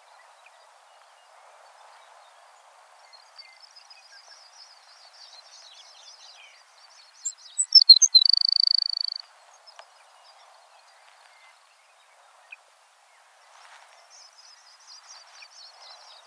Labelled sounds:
Baird's Sparrow (Centronyx bairdii)
- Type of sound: song